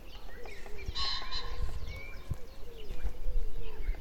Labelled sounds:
Common Pheasant (Phasianus colchicus)
- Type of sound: call
- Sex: male
- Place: Peine (near Edemissen), Niedersachsen, Germany
- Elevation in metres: 60
- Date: 2021-04-02 07:55